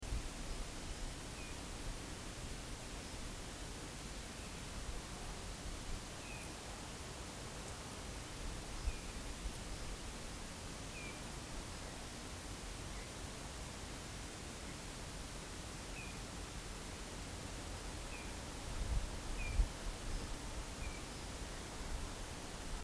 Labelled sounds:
Eurasian Dotterel (Charadrius morinellus)
- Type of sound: nocturnal flight call
- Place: Leno, Provincia di Brescia, Lombardia, Italy
- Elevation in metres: 70
- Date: 2021-08-19 02:00